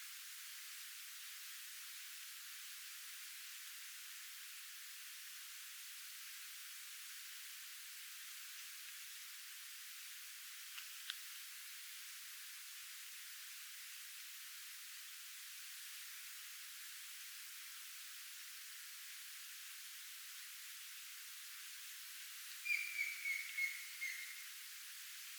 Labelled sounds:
Grey-headed Woodpecker (Picus canus)
- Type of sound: call